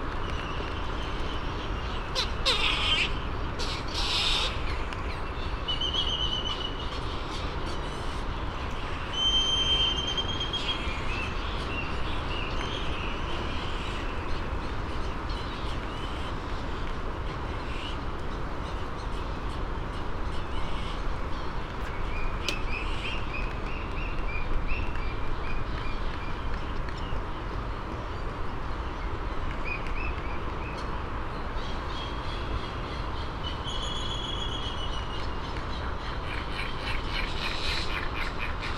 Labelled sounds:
Bonin Petrel (Pterodroma hypoleuca)